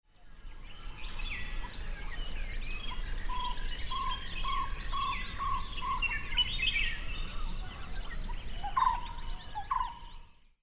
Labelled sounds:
Jungle Owlet (Glaucidium radiatum)
- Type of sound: call
- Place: Molem National Park, Goa, India
- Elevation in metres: 100
- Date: 2015-03-08 08:00
- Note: Recorded on a clear morning at Bondla